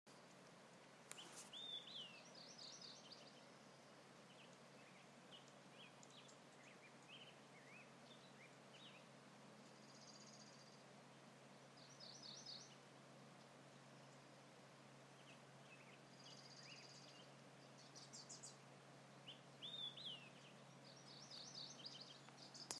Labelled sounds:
MacGillivray's Warbler (Geothlypis tolmiei)
- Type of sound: song
- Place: Washington (near Everson), Whatcom County, Washington, United States
- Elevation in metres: 140
- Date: 2020-05-04 06:00
- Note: Bird singing from ~10 year regrowth (salal, red-flowering currant, red elderberry, and young conifers) in clear cut area in Pacific Northwest forest on the slope of Sumas Mountain. I recognize this song but cannot place it in my memory. I initially made the audio to record Olive-sided Flycatcher, which eBird flagged as rare for this area and date. The clearest song is right at the end of the recording